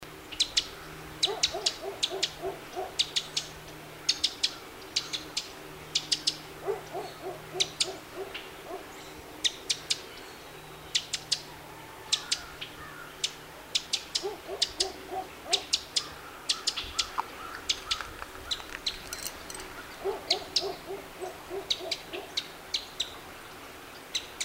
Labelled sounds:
Winter Wren (Troglodytes hiemalis)
- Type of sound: call
- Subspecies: pullus
- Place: Kyker Bottoms Wildlife Refuge, Maryville, Tennessee, United States
- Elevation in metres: 200
- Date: 2011-11-02
- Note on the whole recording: calling from low grasses on the verge of a creek